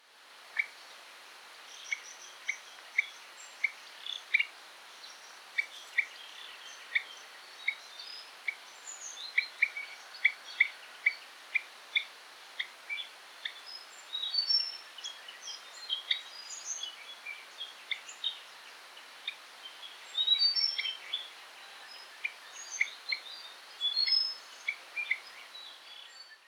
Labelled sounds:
Radde's Warbler (Phylloscopus schwarzi)
- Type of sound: call
- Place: Hillside Lodge, Ban Xiang, Luang Prabang, Laos
- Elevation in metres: 550
- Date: 2020-12-29 08:00